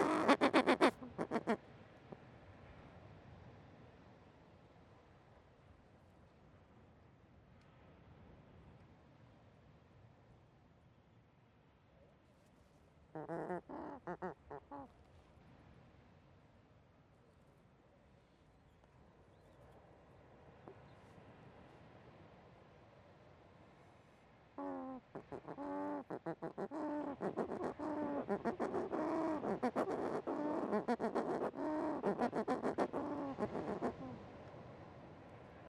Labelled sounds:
Short-tailed Shearwater (Ardenna tenuirostris)
- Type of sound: song